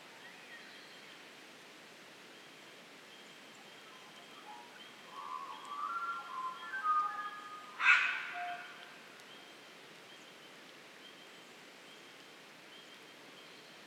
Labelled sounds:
Red Wattlebird (Anthochaera carunculata)
- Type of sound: call